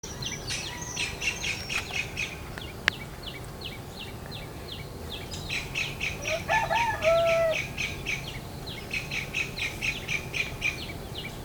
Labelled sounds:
Black-capped Kingfisher (Halcyon pileata)
- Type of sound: call
- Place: Mong Hsat, Shan, Myanmar
- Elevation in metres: 550
- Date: 2015-10-29 09:00